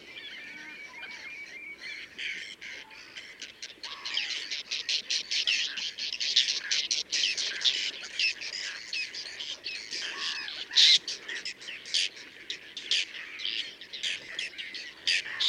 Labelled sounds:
Whiskered Tern (Chlidonias hybrida)